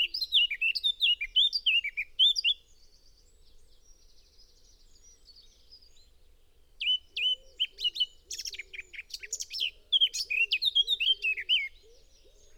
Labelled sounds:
Eurasian Blackcap (Sylvia atricapilla)
- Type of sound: song